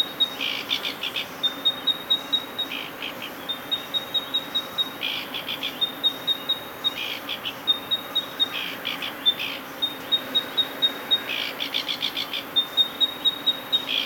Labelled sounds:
Sharpe's Akalat (Sheppardia sharpei)
- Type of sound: alarm call